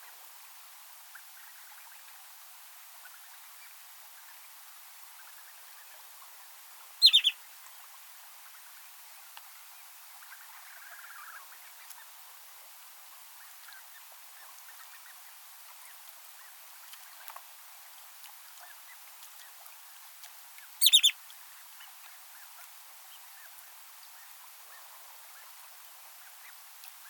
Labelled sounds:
Wood Sandpiper (Tringa glareola)
- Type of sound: call